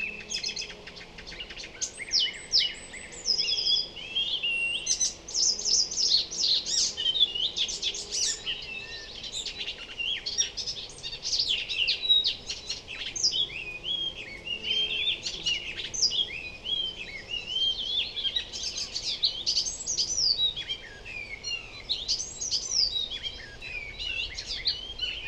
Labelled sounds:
Icterine Warbler (Hippolais icterina)
- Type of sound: song